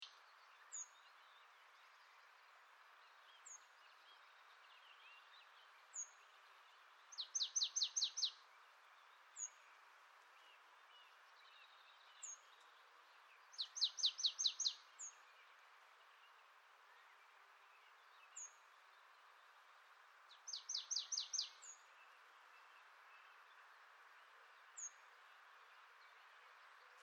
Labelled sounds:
Marsh Tit (Poecile palustris)
- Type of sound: alarm call, song
- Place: Saint-Julien-en-Quint, Drôme, Auvergne Rhône-Alpes, France
- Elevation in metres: 800
- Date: 2016-05-10 21:00
- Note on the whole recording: chant perché à la tombée de la nuit, dans un feuillu, oiseau assez mobile